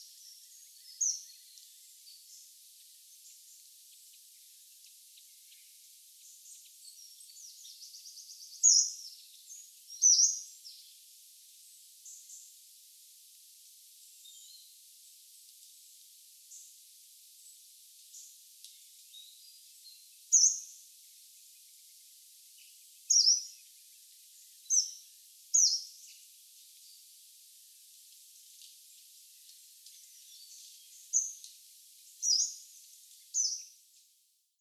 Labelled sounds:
Yellow-browed Warbler (Phylloscopus inornatus)